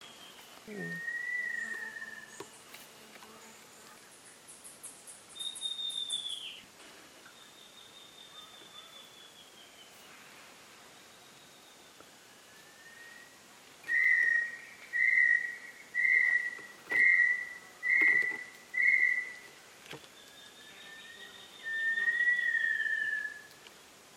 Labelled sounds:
Little Tinamou (Crypturellus soui)
- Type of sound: call, song
- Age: adult
- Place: Sinop, Cascalheiras - Mato Grosso, Brazil
- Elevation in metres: 340
- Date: 2022-09-18 8:04
- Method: in the hand